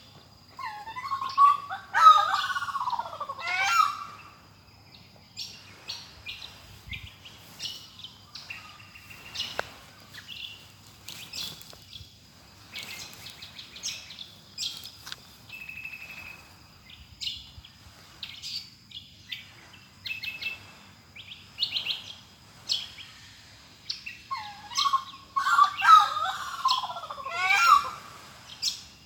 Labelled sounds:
Orange-footed Scrubfowl (Megapodius reinwardt)
- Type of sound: dawn song, duet
- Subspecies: tumulus
- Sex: female, male
- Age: adult
- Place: Nightcliff, Darwin Municipality, Northern Territory, Australia
- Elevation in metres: 10
- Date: 2023-04-07 05:22
- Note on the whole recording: territorial calls